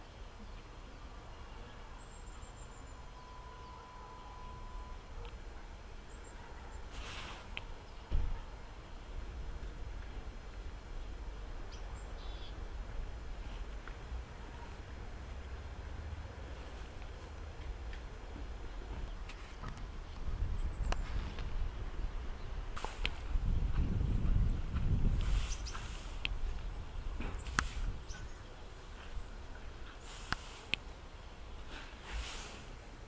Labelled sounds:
Willow Tit (Poecile montanus)
- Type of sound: aberrant, call
- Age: adult
- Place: Gmina Kęty (near Kęty), Powiat oświęcimski, Małopolskie, Poland
- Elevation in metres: 280
- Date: 2022-01-02 13:30